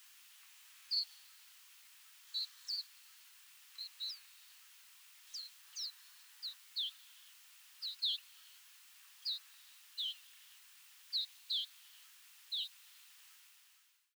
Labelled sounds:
Common Reed Bunting (Emberiza schoeniclus)